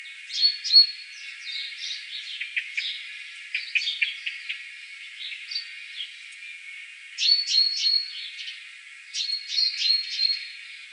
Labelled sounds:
Great Tit (Parus major)
- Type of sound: call
- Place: Augsburg, Vogelmauer 13, Germany
- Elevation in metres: 480
- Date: 2016-01-06 09:30